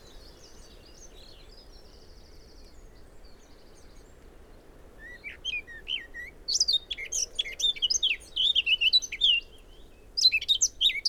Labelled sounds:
Eurasian Blackcap (Sylvia atricapilla)
- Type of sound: song